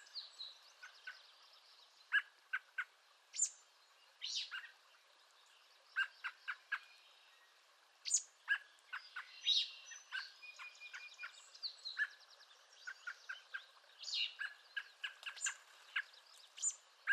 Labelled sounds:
American Robin (Turdus migratorius)